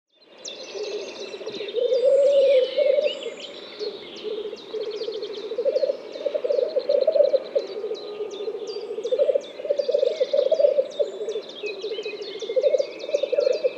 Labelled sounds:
Black Grouse (Lyrurus tetrix)
- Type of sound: song
- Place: Le Dévoluy, Hautes-Alpes, Provence-Alpes-Côte d'Azur, France
- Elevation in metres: 1000
- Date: 2011-05-17